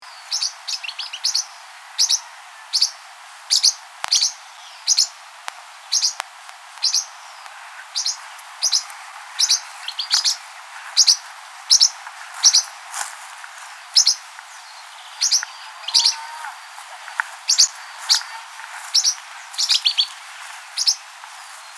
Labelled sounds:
Pacific Parrotlet (Forpus coelestis)
- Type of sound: call
- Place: Ayampe, Manabi, Ecuador
- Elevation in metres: 20
- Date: 2008-01-15 15:20